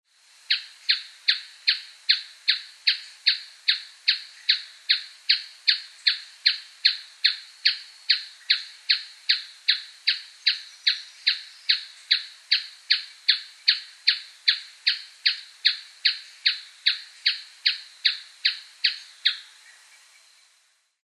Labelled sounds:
Planalto Tapaculo (Scytalopus pachecoi)
- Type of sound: song
- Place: San Pedro, Misiones, Argentina
- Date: 1999-06-30